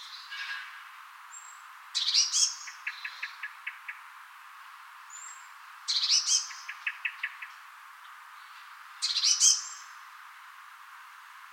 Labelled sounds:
Eurasian Blue Tit (Cyanistes caeruleus)
- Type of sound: call